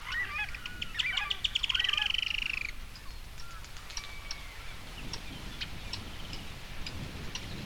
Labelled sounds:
Curve-billed Reedhaunter (Limnornis curvirostris)
- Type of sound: song
- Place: Taim area, Rio Grande do Sul, Brazil
- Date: 2005-08-07 10:00
- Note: ID certainty 100%. (Archiv. tape 381 side B track 25 seq. A)